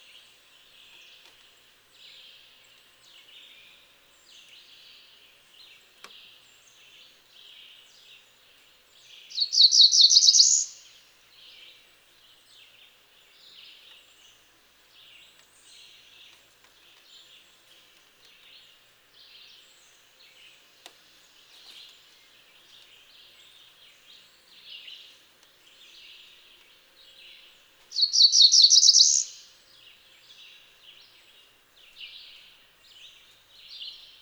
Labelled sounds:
Cerulean Warbler (Setophaga cerulea)
- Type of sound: song